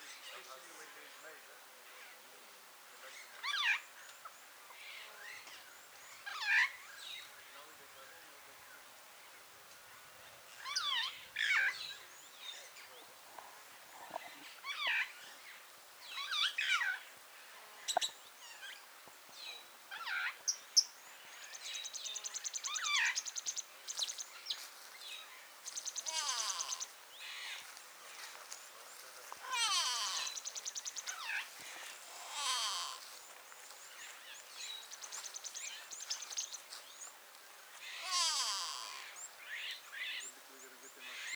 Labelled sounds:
Black-cheeked Lovebird (Agapornis nigrigenis)
- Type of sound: call